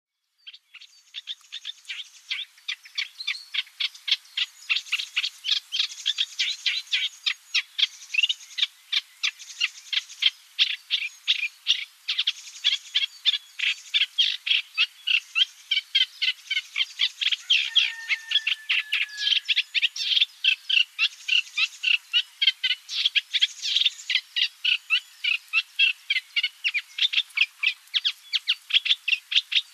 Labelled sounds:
Eurasian Reed Warbler (Acrocephalus scirpaceus)
- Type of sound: song
- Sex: male
- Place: Laarne, East Flanders, Flemish Region, Belgium
- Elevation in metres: 10
- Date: 2008-05-16 16:00
- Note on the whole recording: Locatie: Kalkense Meersen, molenmeers, rietboorden en sloten in hooiland